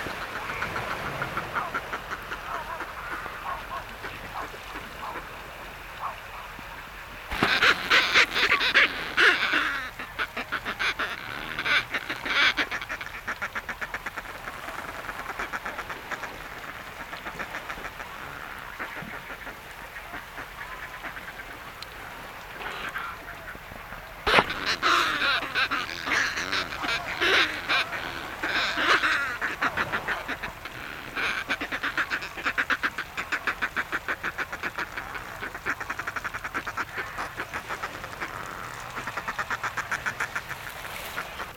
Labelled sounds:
Northern Fulmar (Fulmarus glacialis)
- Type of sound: song